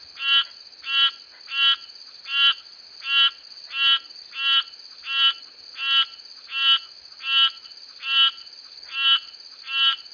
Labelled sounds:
Rocket Frog (Litoria nasuta)
- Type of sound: advertisement call
- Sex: male
- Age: adult
- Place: Julatten, Mareeba Shire, Queensland, Australia
- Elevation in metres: 400
- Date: 2015-01-03 00:30